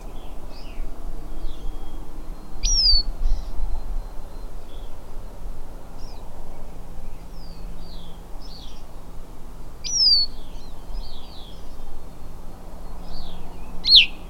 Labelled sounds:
Bicknell's Thrush (Catharus bicknelli)
- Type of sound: call